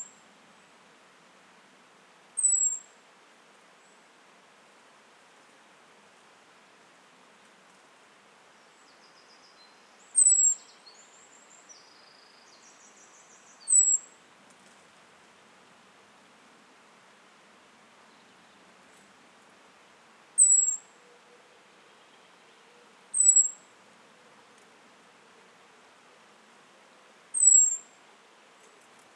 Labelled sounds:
European Robin (Erithacus rubecula)
- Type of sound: alarm call